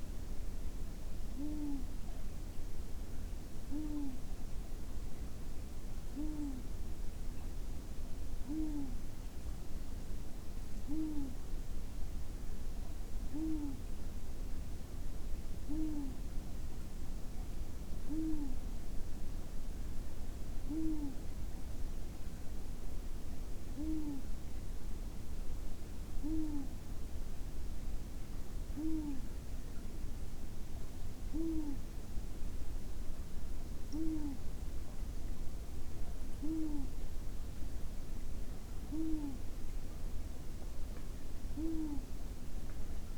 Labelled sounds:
Long-eared Owl (Asio otus)